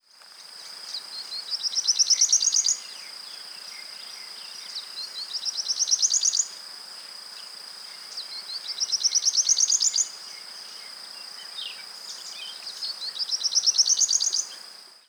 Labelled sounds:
Grey-breasted Prinia (Prinia hodgsonii)
- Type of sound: song
- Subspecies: erro
- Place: Malika, Mae Ai District, Chiang Mai, Thailand
- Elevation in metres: 440
- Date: 2021-12-27 09:30